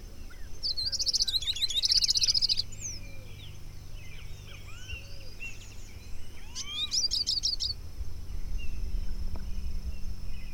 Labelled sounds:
Hooded Siskin (Spinus magellanicus)
- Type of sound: song